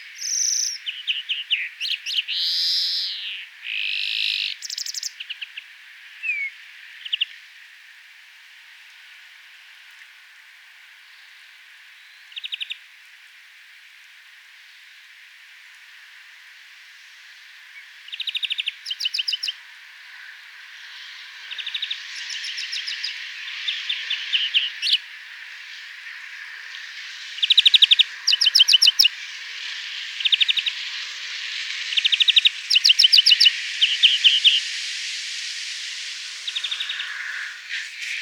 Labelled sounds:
European Greenfinch (Chloris chloris)
- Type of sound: song